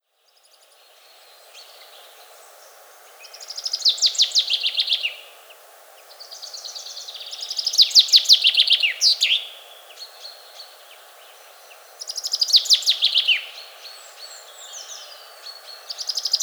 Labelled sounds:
Common Chaffinch (Fringilla coelebs)
- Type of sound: song
- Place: Laajalahti, Espoo, Uusimaa, Finland
- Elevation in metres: 20
- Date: 2019-04-03 08:05